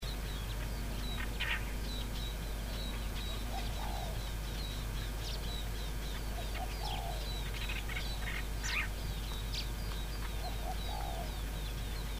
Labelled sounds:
Ayeyarwady Bulbul (Pycnonotus blanfordi)
- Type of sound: call
- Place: Bagan, Myanmar
- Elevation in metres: 125
- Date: 2011-01-12 11:30